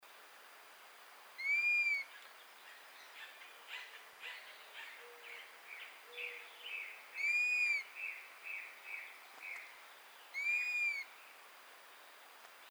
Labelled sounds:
Dusky-capped Flycatcher (Myiarchus tuberculifer)
- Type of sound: call
- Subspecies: olivascens
- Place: Cave Creek Canyon, Middle Fork, Chiricahua Mountains, Cochise County, Arizona, United States
- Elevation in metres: 1600
- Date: 2010-06-18 07:07